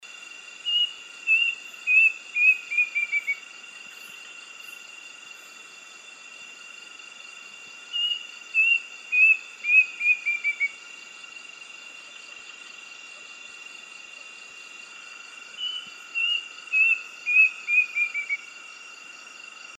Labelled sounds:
Plaintive Cuckoo (Cacomantis merulinus)
- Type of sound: song
- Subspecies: threnodes
- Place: Danum Valley Field Centre, Danum Valley, Sabah, Borneo, Malaysia
- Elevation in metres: 160
- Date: 2008-06-23